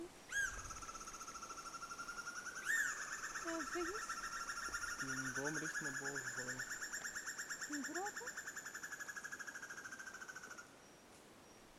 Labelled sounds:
Banded Broadbill (Eurylaimus javanicus)
- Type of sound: call
- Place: Khao Yai National Park, Thailand
- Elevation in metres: 700
- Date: 2013-12-04 12:00